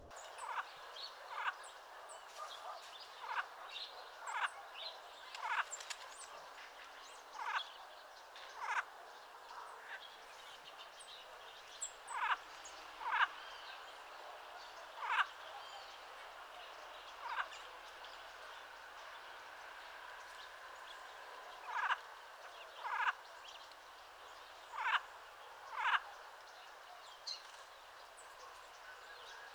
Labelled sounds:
Yellow-headed Amazon (Amazona oratrix)
- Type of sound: call
- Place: Oaxaca, San Augustin Etla, terreno de Golf, Mexico
- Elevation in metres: 1700
- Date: 2021-01-03 09:00